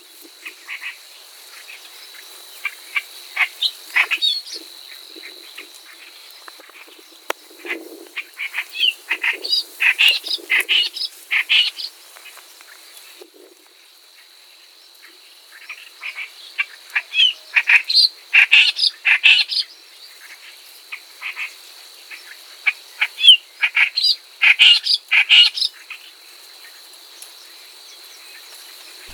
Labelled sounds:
Clamorous Reed Warbler (Acrocephalus stentoreus)
- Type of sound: song